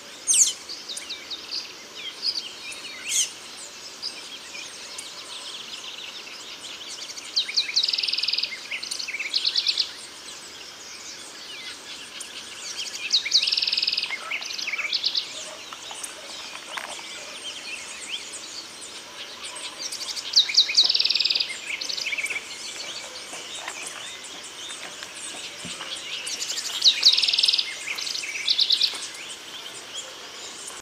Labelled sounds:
Blue-grey Tanager (Thraupis episcopus)
- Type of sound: song